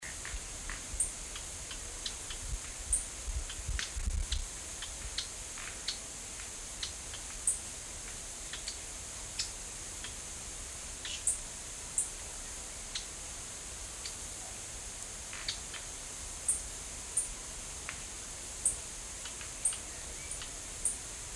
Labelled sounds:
Grey-headed Tanager (Eucometis penicillata)
- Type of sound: call
- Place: Finca La Magnolia, Corregimiento Totumo, Ibague, Tolima, Colombia
- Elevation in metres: 1000
- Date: 1999-08-08 14:00